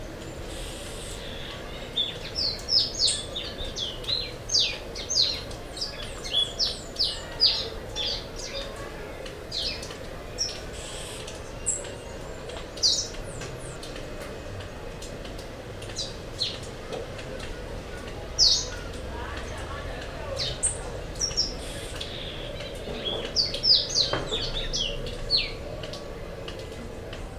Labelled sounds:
Chestnut-bellied Seedeater (Sporophila castaneiventris)
- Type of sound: Gotera de agua, música y voces humanas., song
- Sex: male
- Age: adult
- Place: Leticia, Leticia, Amazonas, Colombia
- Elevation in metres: 80
- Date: 2019-10-05 06:30
- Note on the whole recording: El ave fue encontrada perchada en un árbol de Ojé, en el patio trasero de mi residencia, en la zona urbana de la ciudad de Leticia, Amazonas